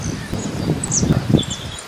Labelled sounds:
Grassland Yellow Finch (Sicalis luteola)
- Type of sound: call
- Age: adult
- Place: Euclides da Cunha, Bahia, Brazil
- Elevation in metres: 550
- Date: 2022-01-09 10:40